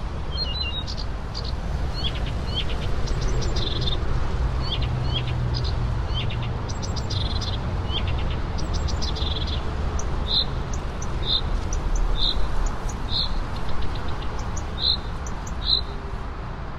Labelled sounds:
Blyth's Reed Warbler (Acrocephalus dumetorum)
- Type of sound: song